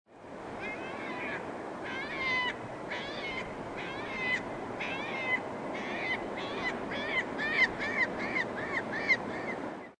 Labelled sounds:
Yellow-legged Gull (Larus michahellis)
- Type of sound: call
- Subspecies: atlantis
- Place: Montaña Clara, Lanzarote, Las Palmas, Canary Islands, Spain
- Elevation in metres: 200
- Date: 2020-01-19 04:00